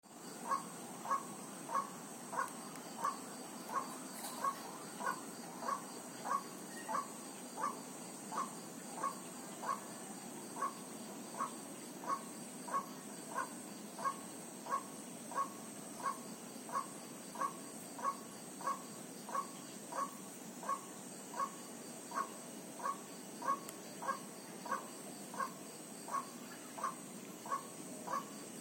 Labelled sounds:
White-breasted Waterhen (Amaurornis phoenicurus)
- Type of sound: call
- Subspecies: phoenicurus
- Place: Bandung, West Java, Indonesia
- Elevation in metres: 1
- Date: 2019-10-09 17:32
- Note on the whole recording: Presumably one individual foraging at the bush near the puddle